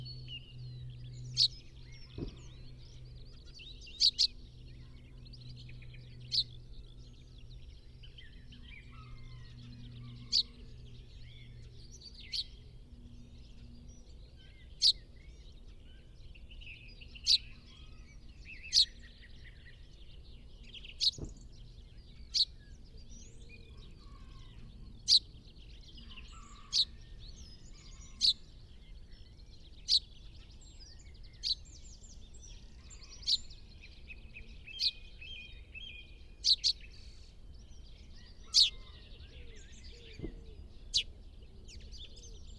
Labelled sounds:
Eurasian Tree Sparrow (Passer montanus)
- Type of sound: call
- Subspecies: montanus
- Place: Ryedale District (near West Heslerton), North Yorkshire, England, United Kingdom
- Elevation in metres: 170
- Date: 2018-03-28 06:13